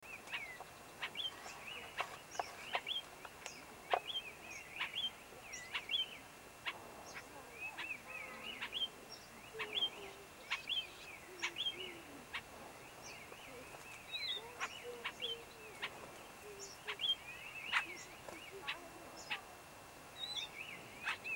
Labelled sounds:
Siberian Rubythroat (Calliope calliope)
- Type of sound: call
- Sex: male
- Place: Laoye Shan, Datong, Qinghai, China
- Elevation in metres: 2800
- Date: 2005-08-20 10:00
- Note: A male giving an anxiety call while carrying food near a nest